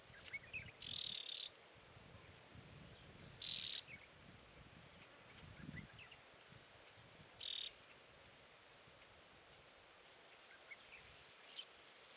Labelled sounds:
Delicate Prinia (Prinia lepida)
- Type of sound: call
- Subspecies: lepida
- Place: Al Jubail, Jubail, Eastern Province, Saudi Arabia
- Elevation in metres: 20
- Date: 2021-11-19 07:30